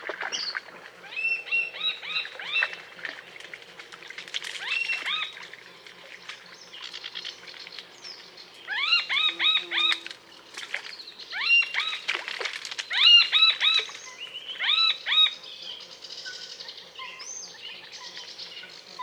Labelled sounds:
Little Grebe (Tachybaptus ruficollis)
- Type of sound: alarm call
- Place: Rogliano, Haute-Corse, Corse, France
- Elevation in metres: 0
- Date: 2019-04-16 07:00